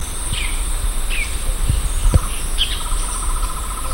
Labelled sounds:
White-bellied Fantail (Rhipidura euryura)
- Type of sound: call
- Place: Taman Hidup, Yang Highlands, Gading, Probolinggo, Jawa Timur, Indonesia
- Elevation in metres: 1550
- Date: 1989-06-05 10:00